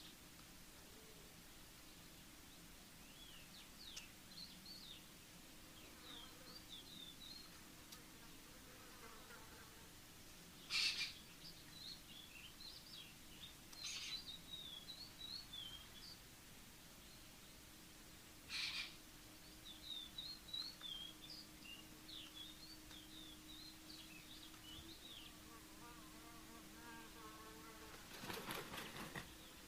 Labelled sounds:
Lesser Kestrel (Falco naumanni)